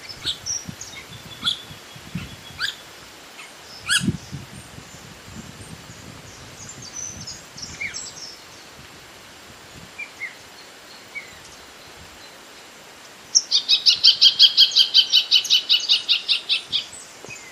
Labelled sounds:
White-fronted Woodpecker (Melanerpes cactorum)
- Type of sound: song
- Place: Miranda, Mato Grosso do Sul, Brazil
- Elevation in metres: 130
- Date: 2019-03-04 10:27